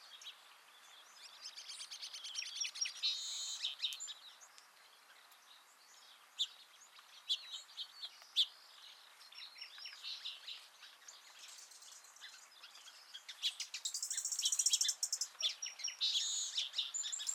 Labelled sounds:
Song Sparrow (Melospiza melodia)